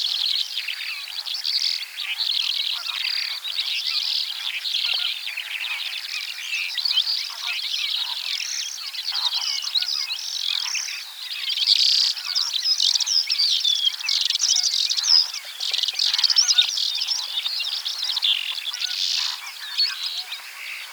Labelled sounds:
Calandra Lark (Melanocorypha calandra)